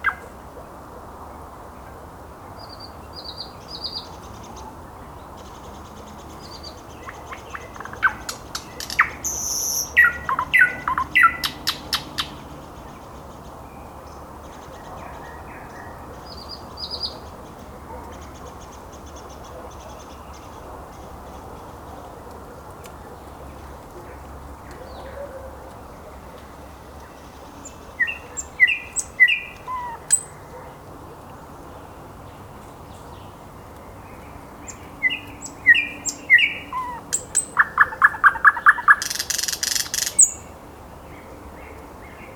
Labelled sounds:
Thrush Nightingale (Luscinia luscinia)
- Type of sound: song